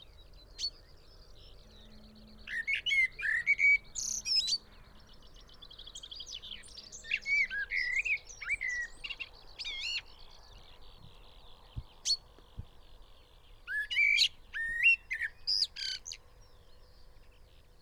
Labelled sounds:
Common Blackbird (Turdus merula)
- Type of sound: song
- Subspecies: merula
- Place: Ryedale District (near East Lutton), North Yorkshire, England, United Kingdom
- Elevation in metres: 90
- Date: 2023-04-08 07:32